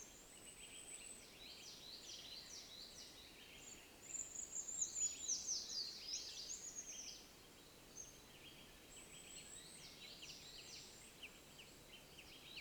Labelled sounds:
Eurasian Treecreeper (Certhia familiaris)
- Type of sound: song